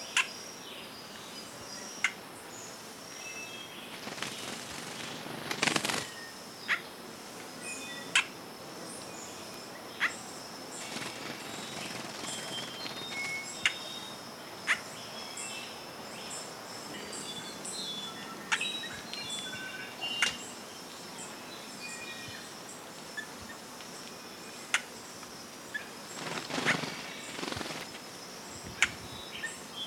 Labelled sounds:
Blue-crowned Chlorophonia (Chlorophonia occipitalis)
- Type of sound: call